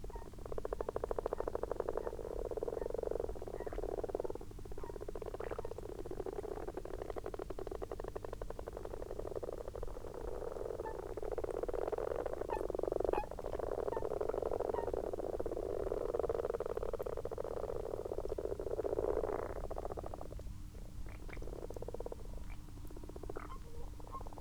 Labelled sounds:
Common Frog (Rana temporaria)
- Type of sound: advertisement call